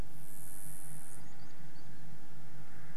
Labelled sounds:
Common Sandpiper (Actitis hypoleucos)
- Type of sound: nocturnal flight call
- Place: Saint-Vincent-sur-Jard, Vendée, Pays de la Loire, France
- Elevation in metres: 10
- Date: 2020-08-03 01:23
- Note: Aberrant call ? High pass filter 220 Hz Pre-Amp 26 dB Gain 16 dB